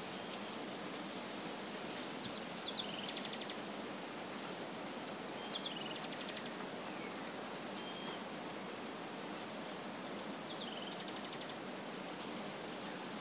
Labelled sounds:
Yellow-browed Sparrow (Ammodramus aurifrons)
- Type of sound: song